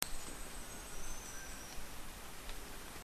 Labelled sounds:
Chestnut-crowned Antpitta (Grallaria ruficapilla)
- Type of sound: song
- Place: La Aurora, Galan, Yariguies, Santander, Colombia
- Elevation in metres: 2700
- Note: Interesting habitat - pristine montane cloud forest